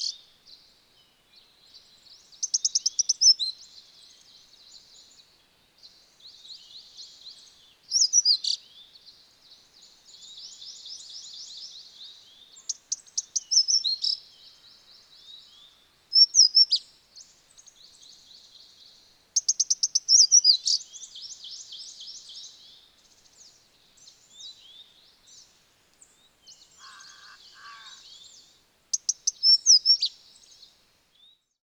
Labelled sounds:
Slaty-blue Flycatcher (Ficedula tricolor)
- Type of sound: song